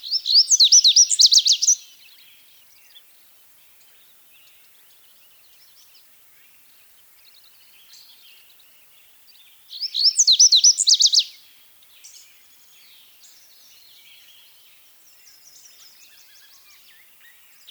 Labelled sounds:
Lazuli Bunting (Passerina amoena)
- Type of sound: song